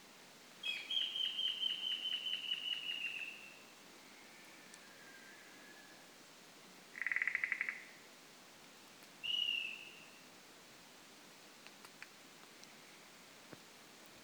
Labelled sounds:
Perija Antpitta (Grallaria saltuensis)